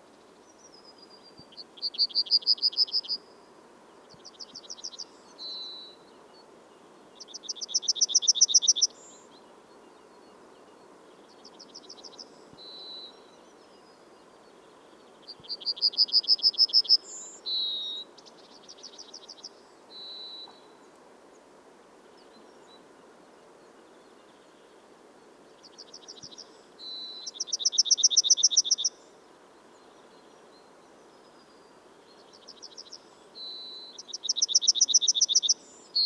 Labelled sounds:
Yellowhammer (Emberiza citrinella)
- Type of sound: song